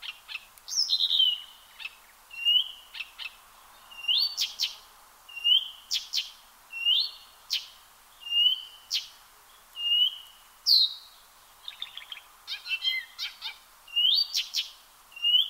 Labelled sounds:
Blyth's Reed Warbler (Acrocephalus dumetorum)